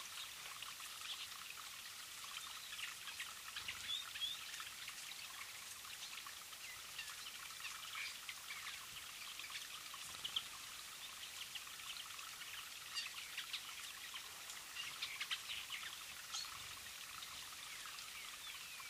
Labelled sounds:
Common Linnet (Linaria cannabina)